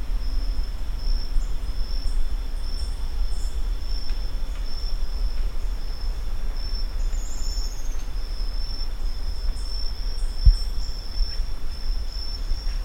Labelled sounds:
Moustached Puffbird (Malacoptila mystacalis)
- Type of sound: song?